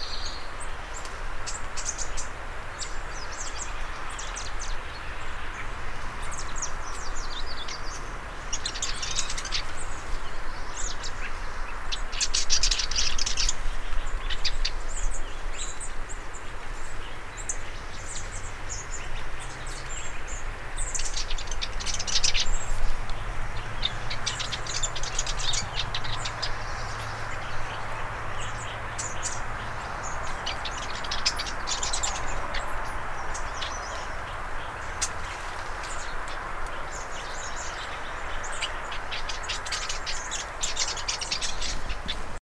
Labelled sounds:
Marsh Wren (Cistothorus palustris)